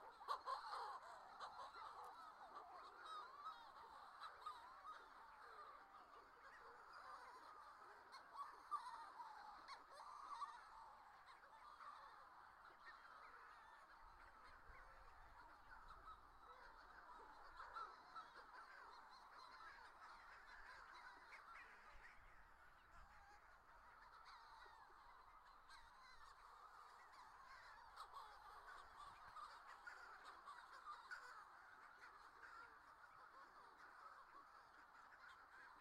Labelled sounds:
Manx Shearwater (Puffinus puffinus)
- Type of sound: call